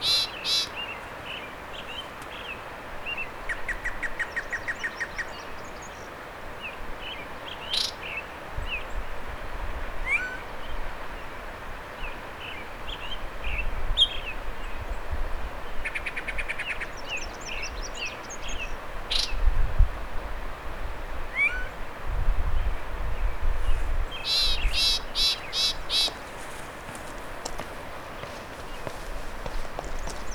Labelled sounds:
Yellow-breasted Chat (Icteria virens)
- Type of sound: song